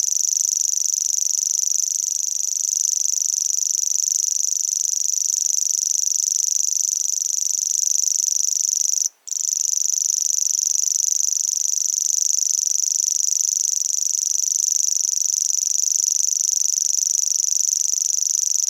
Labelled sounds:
Common Grasshopper Warbler (Locustella naevia)
- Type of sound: song